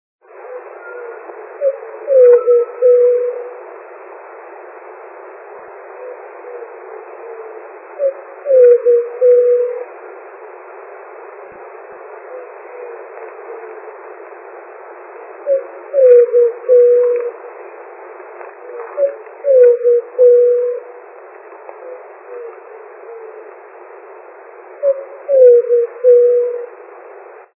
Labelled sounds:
Caribbean Dove (Leptotila jamaicensis)
- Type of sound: song
- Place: Calakmul, Campeche, Mexico